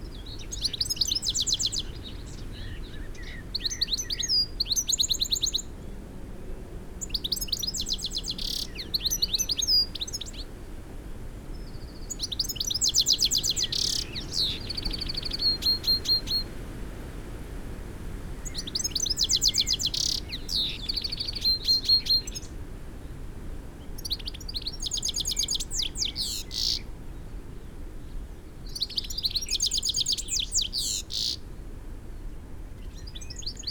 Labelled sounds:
European Goldfinch (Carduelis carduelis)